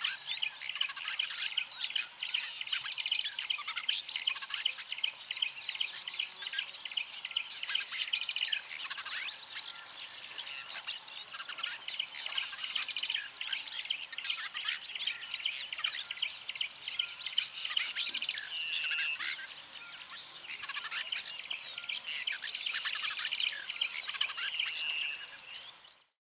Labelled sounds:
African Grey Flycatcher (Melaenornis microrhynchus)
- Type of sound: call